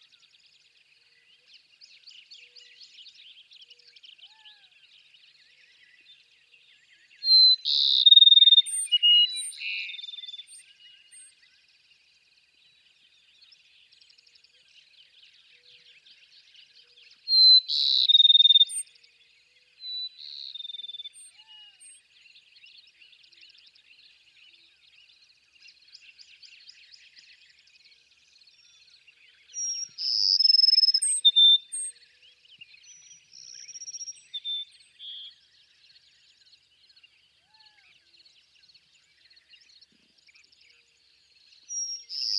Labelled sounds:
Cassin's Sparrow (Peucaea cassinii)
- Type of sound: dawn song